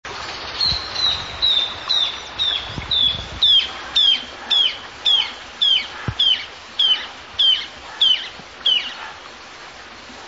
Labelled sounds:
Orange-eyed Thornbird (Phacellodomus erythrophthalmus)
- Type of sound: song
- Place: Caraca Monastery, Minas Gerais, Brazil
- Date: 1997-09-23
- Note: Not certain of subspecies